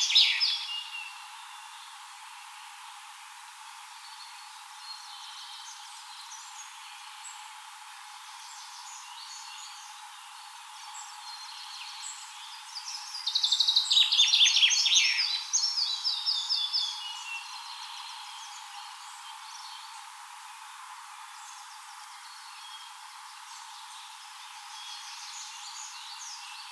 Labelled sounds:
Red-breasted Flycatcher (Ficedula parva)
- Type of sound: song